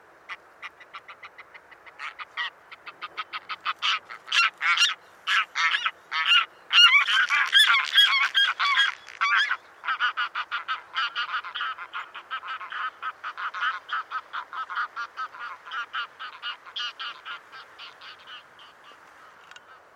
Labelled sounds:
Greylag Goose (Anser anser)
- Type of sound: call, flight call
- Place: Håkøya, Tromsø, Troms, Norway
- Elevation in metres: 40
- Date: 2015-05-29 14:00